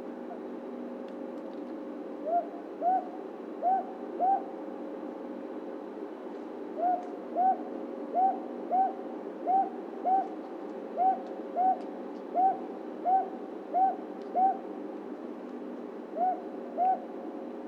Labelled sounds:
Northern Boobook (Ninox japonica)
- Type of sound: song